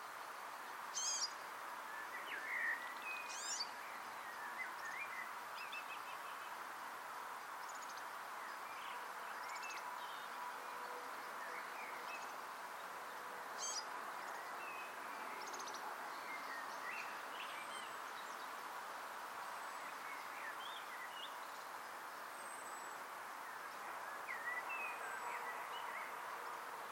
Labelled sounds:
European Serin (Serinus serinus)
- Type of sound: call